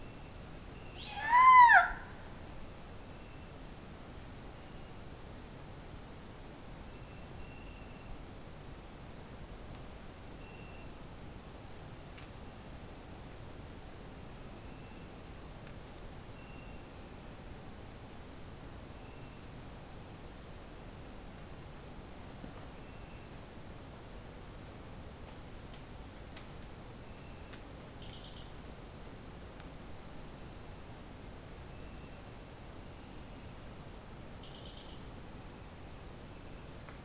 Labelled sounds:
Black-banded Owl (Strix huhula)
- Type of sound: call
- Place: Cabañas San Isidro, Cosanga, Quijos, Napo, Ecuador
- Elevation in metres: 2100
- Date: 2023-02-20 04:36
- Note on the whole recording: Not modified. At San Isidro Lodge, from the restaurant verandah